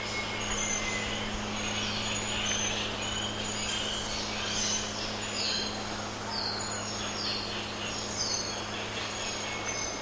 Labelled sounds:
Philippine Megapode (Megapodius cumingii)